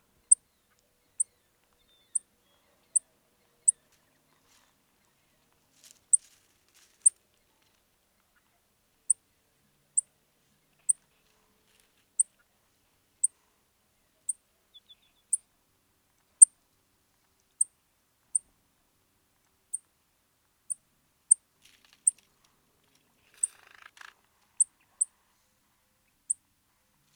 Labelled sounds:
Cassin's Sparrow (Peucaea cassinii)
- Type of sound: call